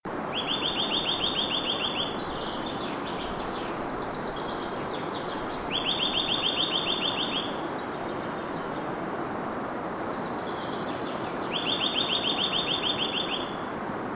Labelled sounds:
Eurasian Nuthatch (Sitta europaea)
- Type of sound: song
- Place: Murovaná skala, Slovakia
- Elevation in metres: 700
- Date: 2011-04-01